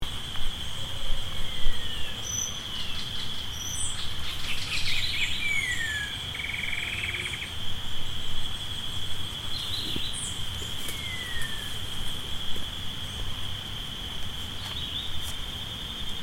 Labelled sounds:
Black-winged Saltator (Saltator atripennis)
- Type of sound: song
- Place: Andes, Heliconia, Antioquia, Colombia
- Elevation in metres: 1900
- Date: 2017-07-02 07:30
- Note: A small group composed by 3 individuals, probably a pair a juvenile foraging at understory on forest interior. Recording distance was 10 meters